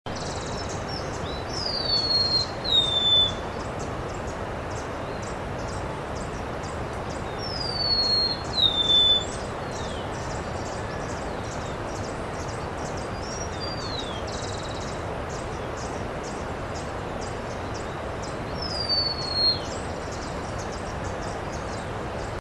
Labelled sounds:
Buff-breasted Mountain Tanager (Dubusia taeniata)
- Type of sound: song
- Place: Parque Temático Chaquén, Nazareth-Bogotá., Colombia
- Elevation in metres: 2600
- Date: 2016-08-09 09:00